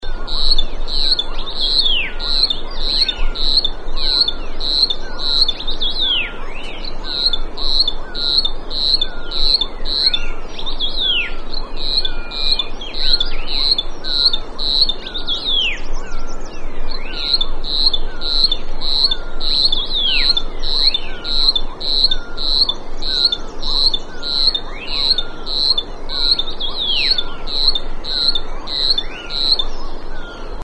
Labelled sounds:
Russet Bush Warbler (Locustella mandelli)
- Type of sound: song
- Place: Mandala Pass, Arunachal Pradesh, India
- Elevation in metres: 2000
- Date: 2011-04-15 08:00